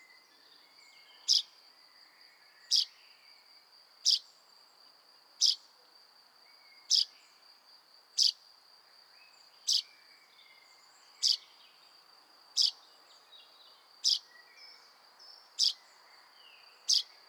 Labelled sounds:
Common Chaffinch (Fringilla coelebs)
- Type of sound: begging call